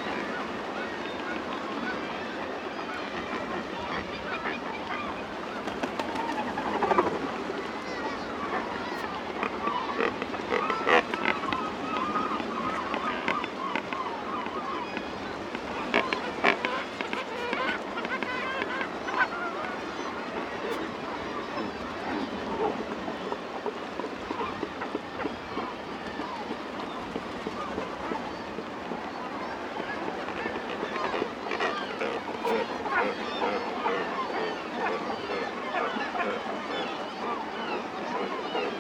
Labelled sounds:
European Shag (Gulosus aristotelis)
- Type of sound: call